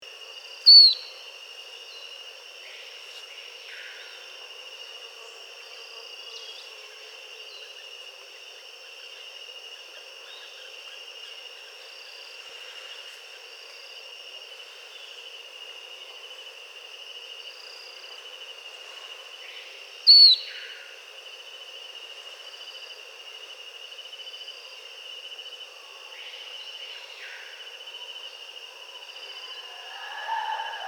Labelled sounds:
Rufous Casiornis (Casiornis rufus)
- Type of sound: call
- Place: Cristalino Jungle Lodge, MT, Brazil
- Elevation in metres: 250
- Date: 2009-09-16 06:00